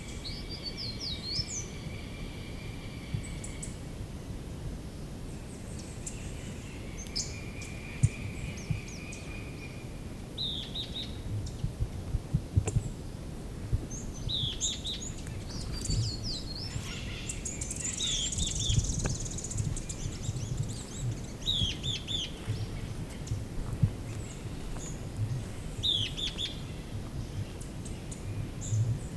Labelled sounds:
Euler's Flycatcher (Lathrotriccus euleri)
- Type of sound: call